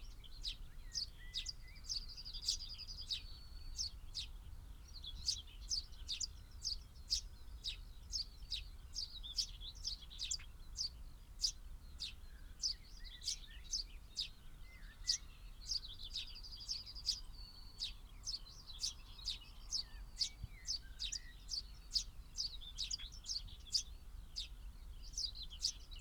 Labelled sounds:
Common Whitethroat (Curruca communis)
- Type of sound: song